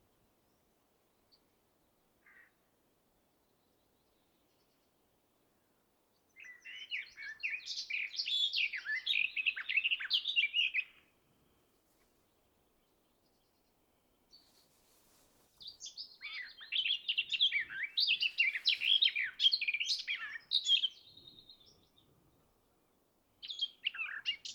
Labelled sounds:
Garden Warbler (Sylvia borin)
- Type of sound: song